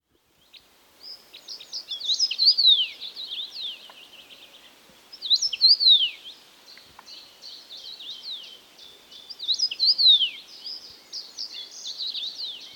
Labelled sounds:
Common Rosefinch (Carpodacus erythrinus)
- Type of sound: song
- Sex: male
- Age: adult
- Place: Ylojarvi, Tampere, Pirkanmaa, Finland
- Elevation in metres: 100
- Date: 2021-05-29 07:00